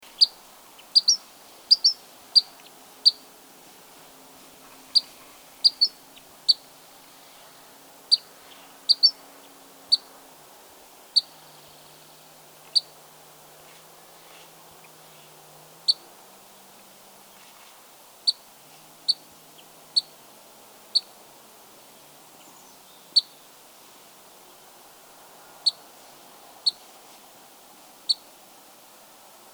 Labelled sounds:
Pygmy Nuthatch (Sitta pygmaea)
- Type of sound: call
- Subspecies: melanotis
- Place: Genesee Mountain Park, Jefferson County, Colorado, United States
- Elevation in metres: 2500
- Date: 2015-04-27 07:05
- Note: Same bird as XC363164, XC363165, XC363166